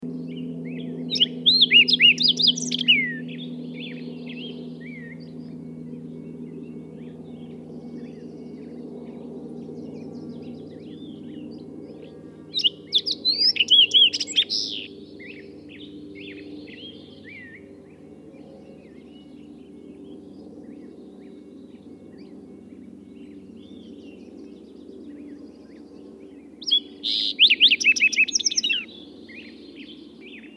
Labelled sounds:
Thick-billed Fox Sparrow (Passerella megarhyncha)
- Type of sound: song
- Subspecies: brevicauda
- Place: Alder Springs area, Glenn County, California, United States
- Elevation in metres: 1600
- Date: 2020-06-19 06:26